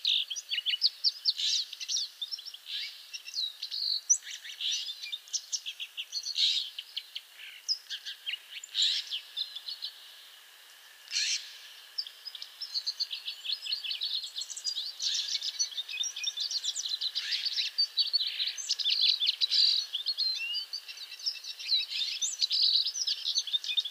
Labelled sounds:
Lawrence's Goldfinch (Spinus lawrencei)